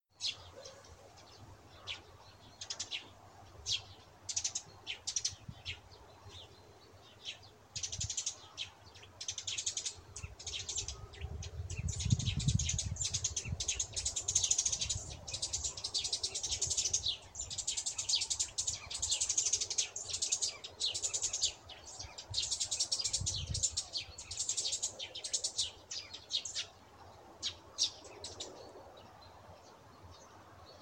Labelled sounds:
Eurasian Tree Sparrow (Passer montanus)
- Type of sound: call, duet
- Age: adult
- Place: Kupina, Općina Oprisavci, Brodsko-posavska županija, Croatia
- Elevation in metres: 80
- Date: 2021-10-09 09:00
- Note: interaction between two birds, courtship behaviour by one adult